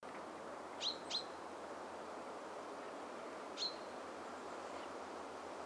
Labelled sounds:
Common Chaffinch (Fringilla coelebs)
- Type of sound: call
- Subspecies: coelebs
- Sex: male
- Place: Oudewater, Oudewater, Utrecht, Netherlands
- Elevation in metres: 0
- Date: 2019-12-14 09:12